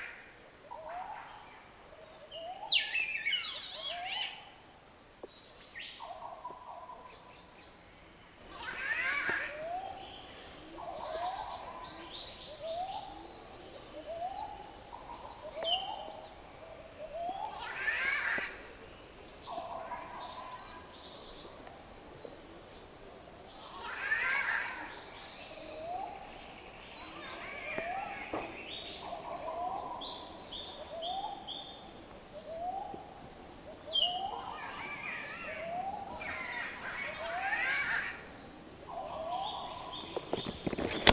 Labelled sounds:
Spotted Catbird (Ailuroedus maculosus)